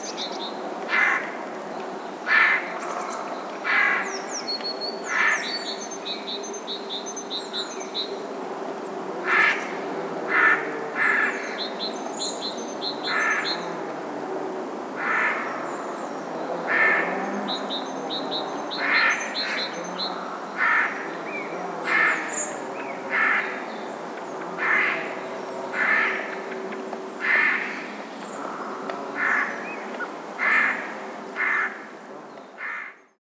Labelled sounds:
Eurasian Jay (Garrulus glandarius)
- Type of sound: call